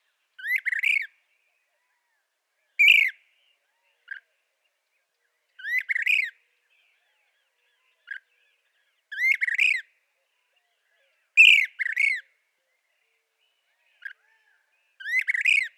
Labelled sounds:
Brown-crested Flycatcher (Myiarchus tyrannulus)
- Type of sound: dawn song